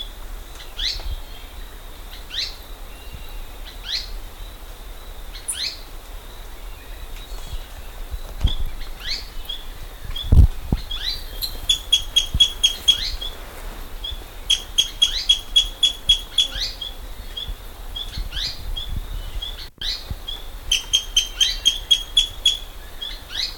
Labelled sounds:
Azara's Spinetail (Synallaxis azarae)
- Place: SFF Otún Quimbaya, vereda La Suiza, Colombia
- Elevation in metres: 1950
- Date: 2001-07-05